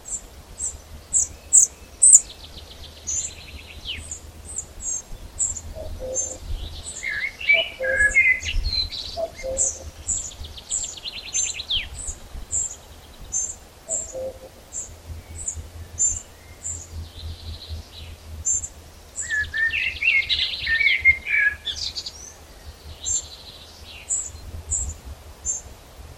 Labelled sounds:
Common Blackbird (Turdus merula)
- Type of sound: song